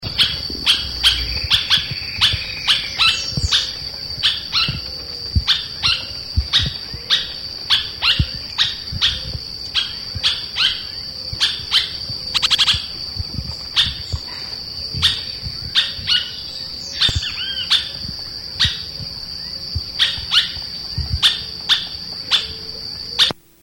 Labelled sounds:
White-eyed Foliage-gleaner (Automolus leucophthalmus)
- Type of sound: call
- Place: Córrego Bebedouro, Patrocínio, Minas Gerais state, Brazil
- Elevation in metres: 1000
- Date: 2007-01-23 07:00